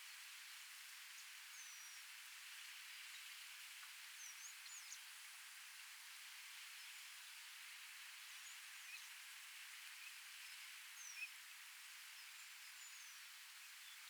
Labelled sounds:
Eurasian Penduline Tit (Remiz pendulinus)
- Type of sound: call
- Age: adult
- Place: Arrondissement Mechelen (near Mechelen), Antwerp, Flanders, Belgium
- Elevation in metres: 0
- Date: 2023-03-12 14:55
- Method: in the hand
- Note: had to search one and a half hour for visual confirmation. calls came from reed bed just next to feeding ground. A lot of wind, which drove them to the undergrowth. stream on the background